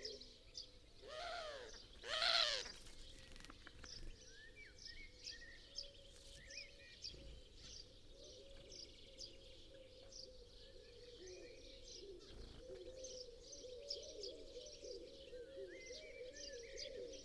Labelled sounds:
European Greenfinch (Chloris chloris)
- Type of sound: call